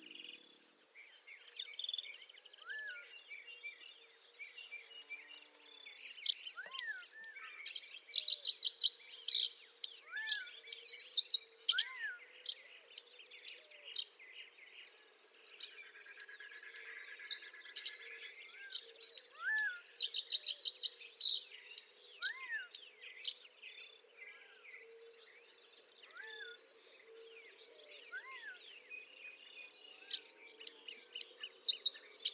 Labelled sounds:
Botteri's Sparrow (Peucaea botterii)
- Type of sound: song